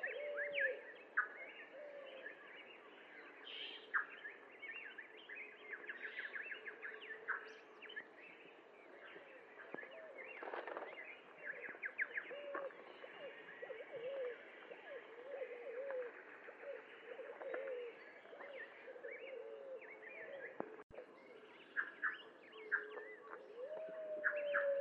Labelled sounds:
Red-billed Pigeon (Patagioenas flavirostris)
- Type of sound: song